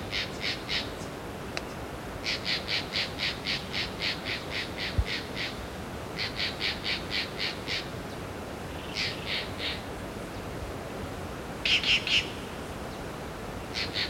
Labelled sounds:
Inca Jay (Cyanocorax yncas)
- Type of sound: call